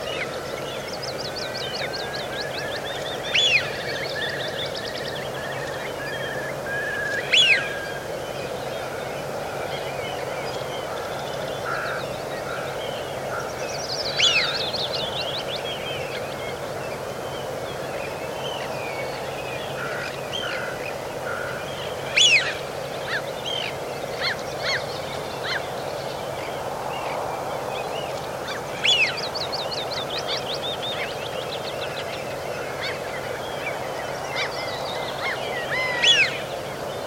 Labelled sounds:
Eurasian Wigeon (Mareca penelope)
- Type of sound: call, song
- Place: tisnes, Norway
- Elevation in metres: 10
- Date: 2013-05-28 05:30
- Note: 0:01 Willow warbler 0:03 Wigeon 0:04 Curlew 0:07 Curlew 0:14 Wigeon 0:24 Mew gull 0:22 Red-necked Phalarope 0:28 Wigeon 0:35 Mew gull